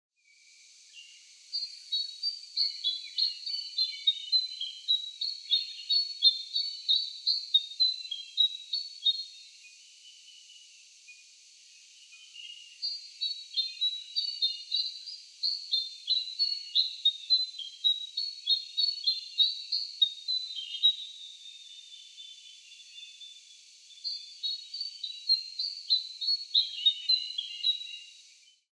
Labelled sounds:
Andaman Bulbul (Brachypodius fuscoflavescens)
- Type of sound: song
- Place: Kalatang, South Andaman County, Andaman and Nicobar Islands, India
- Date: 2017-04-22 7:30